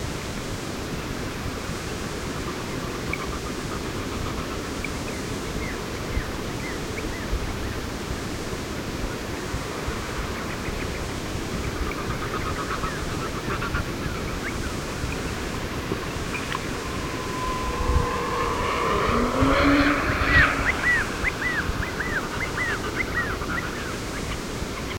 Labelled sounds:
Jameson's Snipe (Gallinago jamesoni)
- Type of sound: song